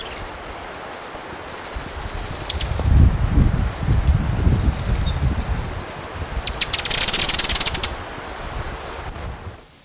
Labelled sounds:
Superciliaried Hemispingus (Thlypopsis superciliaris)
- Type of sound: duet
- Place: El Cajas National Recreation Area, Azuay 3150 -, Ecuador
- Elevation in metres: 4450
- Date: 1993-12-28 07:30